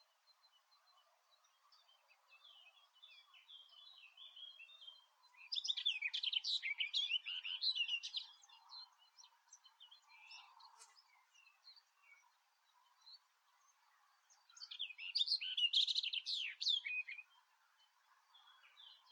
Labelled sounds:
Barred Warbler (Curruca nisoria)
- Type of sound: song